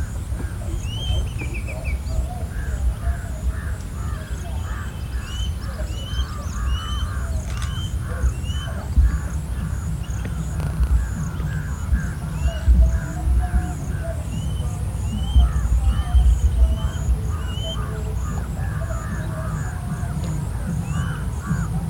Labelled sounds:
Western Osprey (Pandion haliaetus)
- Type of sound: flight call